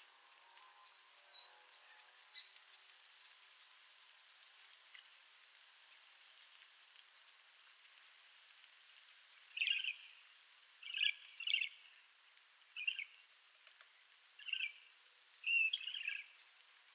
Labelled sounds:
Loggerhead Shrike (Lanius ludovicianus)